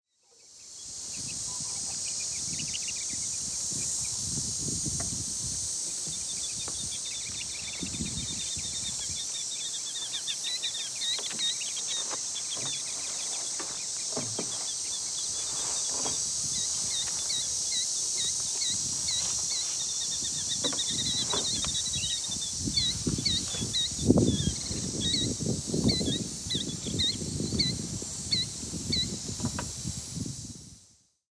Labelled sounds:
Killdeer (Charadrius vociferus)
- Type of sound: call, flight call
- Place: 140th Ave and 4th Street Rd, Stafford County, Kansas, United States
- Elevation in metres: 550
- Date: 2023-08-23 9:15
- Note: A field full of Killdeers with many of them vocalizing